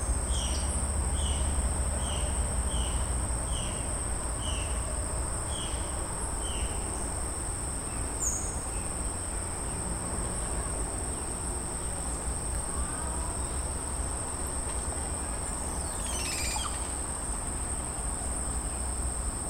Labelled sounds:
Crested Oropendola (Psarocolius decumanus)
- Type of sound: song